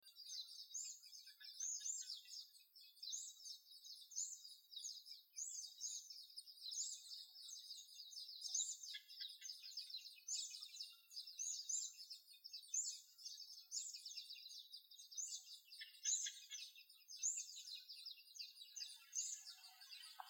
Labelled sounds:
Olive-backed Sunbird (Cinnyris jugularis)
- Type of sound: call
- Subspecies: infrenatus
- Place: Numana, Wangi-Wangi Island, Wakatobi Regency, South East Sulawesi, Indonesia
- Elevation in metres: 10
- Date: 2010-07-13 07:00